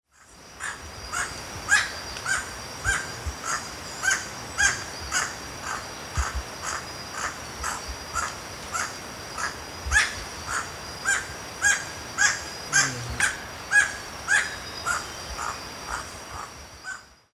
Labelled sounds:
Crimson-rumped Toucanet (Aulacorhynchus haematopygus)
- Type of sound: call, song
- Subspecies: sexnotatus
- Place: Santo Domingo: 'Tinalandia', Ecuador
- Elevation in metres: 850